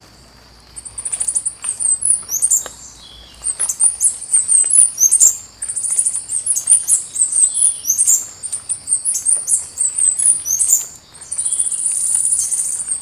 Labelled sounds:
Costa Rican Brushfinch (Arremon costaricensis)
- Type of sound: duet, song
- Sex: female, male
- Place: San Vito, Provincia de Puntarenas, Costa Rica
- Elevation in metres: 1000
- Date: 2017-05-09 05:30
- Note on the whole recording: Detected 2 singing pairs at dawn in secondary roadside habitat just outside town